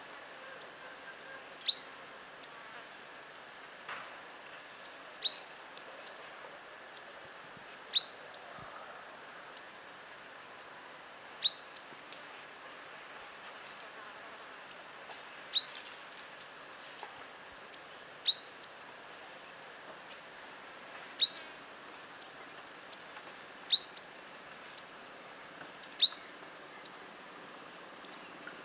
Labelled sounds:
Olive-backed Sunbird (Cinnyris jugularis)
- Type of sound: call
- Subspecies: flammaxillaris
- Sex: male
- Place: Tambon Khlong Lan Phatthana, Amphoe Khlong Lan, Chang Wat Kamphaeng Phet, Thailand
- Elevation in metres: 150
- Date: 2014-03-05 17:30
- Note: One male in small trees in gardens of Makbun Resort at Khlong Lan at 200-300m altitude